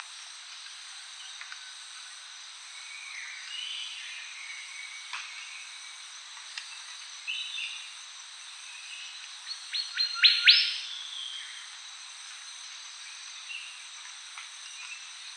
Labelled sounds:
Mangrove Whistler (Pachycephala cinerea)
- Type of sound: song
- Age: adult
- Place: Girimulyo, Kabupaten Kulon Progo, Daerah Istimewa Yogyakarta, Indonesia
- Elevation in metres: 500
- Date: 2021-07-31 09:00
- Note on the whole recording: Zoom H5 + Zoom SGH-6 Shotgun Capsule. High pass filter 12 dB at 1500hz, normalize to -3dB